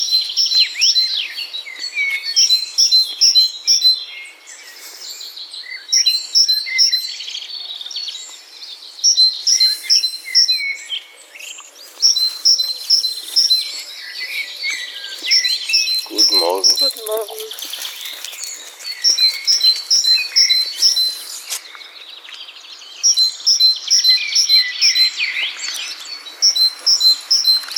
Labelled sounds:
Great Tit (Parus major)